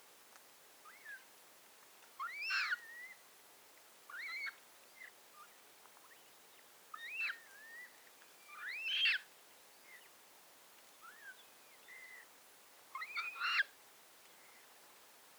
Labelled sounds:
Eurasian Coot (Fulica atra)
- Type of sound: begging call